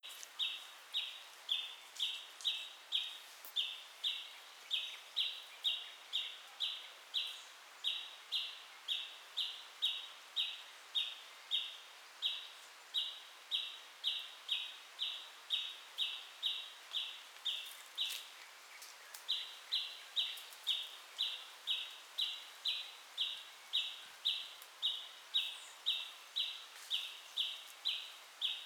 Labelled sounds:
Yellow-whiskered Greenbul (Eurillas latirostris)
- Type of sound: song
- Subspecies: latirostris
- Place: Near Kabete Springs, Lower Kabete, Nairobi County, Kenya
- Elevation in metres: 1800
- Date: 2022-09-21 17:32